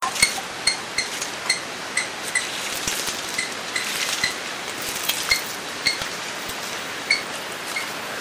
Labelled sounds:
Helmeted Pygmy Tyrant (Lophotriccus galeatus)
- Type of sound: call
- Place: Porto Franco, Maranhão Ecopousada Brasil, Brazil
- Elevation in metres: 280
- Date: 2019-07-13 13:43